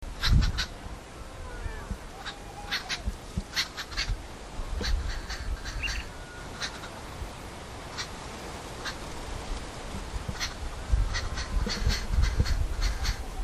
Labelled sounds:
Arrow-marked Babbler (Turdoides jardineii)
- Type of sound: call
- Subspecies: emini
- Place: Gembe Hills, Kenya
- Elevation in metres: 1350
- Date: 2011-01-18 05:00
- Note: some calls from a small group of 4 or 5 birds